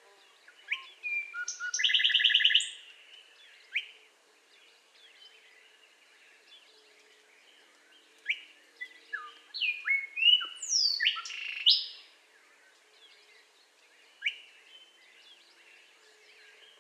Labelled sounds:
Sinaloa Wren (Thryophilus sinaloa)
- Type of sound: song